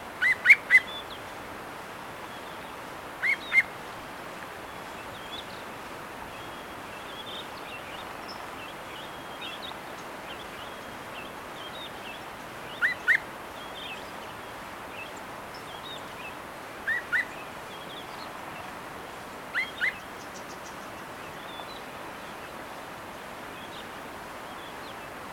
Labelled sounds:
Blackish Tapaculo (Scytalopus latrans)
- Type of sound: call